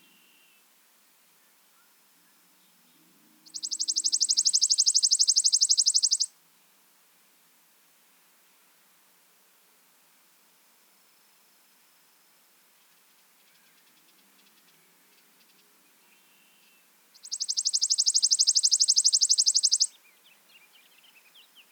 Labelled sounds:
Chipping Sparrow (Spizella passerina)
- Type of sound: song